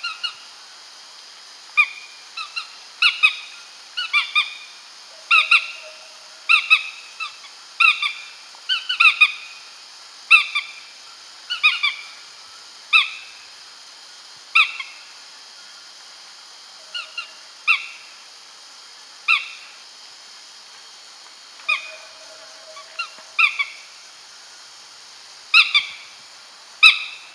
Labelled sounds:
Orange-breasted Falcon (Falco deiroleucus)